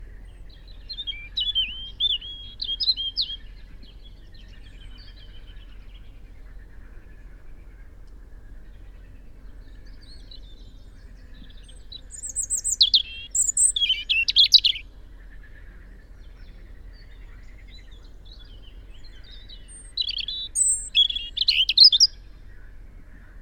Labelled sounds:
European Robin (Erithacus rubecula)
- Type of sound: song
- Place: Cours, Deux-Sèvres, Nouvelle-Aquitaine, France
- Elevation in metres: 160
- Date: 2018-04-10 15:00
- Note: Tascam DR05 - Parabole Wildtronics - Background Pelophylax ridibundus